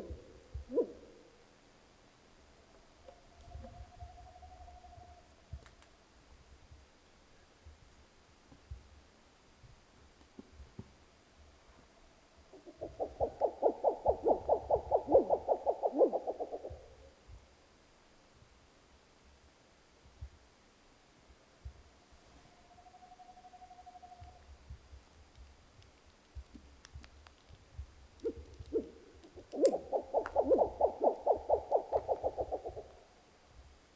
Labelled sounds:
Mottled Owl (Strix virgata)